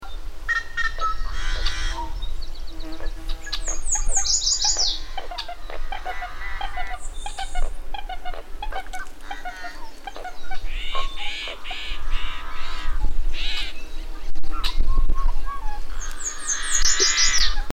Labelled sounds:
Yellow-headed Blackbird (Xanthocephalus xanthocephalus)
- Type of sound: km south of Fishing Lake, SK call, song, calls/song
- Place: Canada
- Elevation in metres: 3
- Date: 2013-06-07 10:30